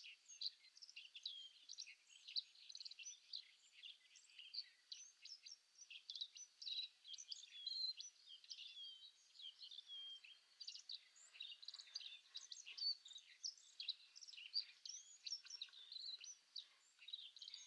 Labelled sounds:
Black-faced Bunting (Emberiza spodocephala)
- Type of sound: subsong